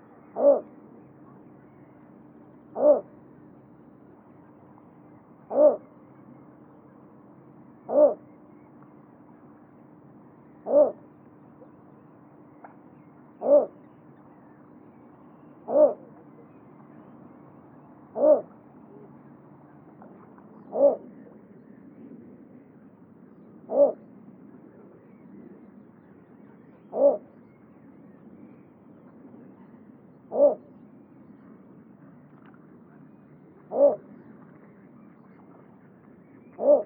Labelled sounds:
Little Bittern (Ixobrychus minutus)
- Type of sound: song